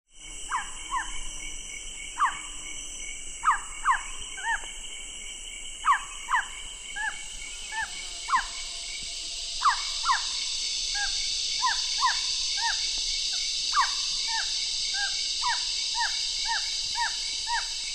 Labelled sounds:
Red-billed Dwarf Hornbill (Lophoceros camurus)
- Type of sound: call
- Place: Ankasa NR, Ghana
- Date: 2022-03-25 10:00